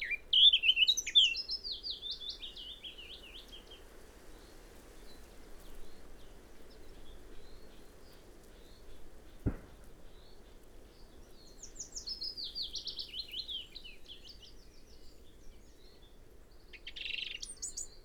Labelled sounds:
Willow Warbler (Phylloscopus trochilus)
- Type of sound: song